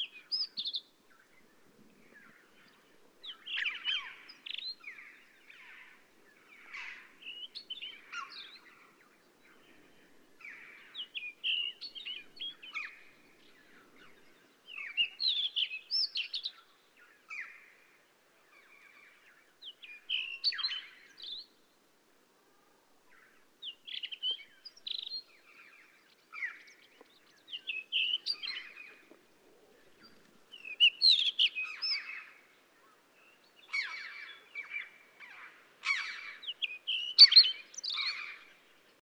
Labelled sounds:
Güldenstädt's Redstart (Phoenicurus erythrogastrus)
- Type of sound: song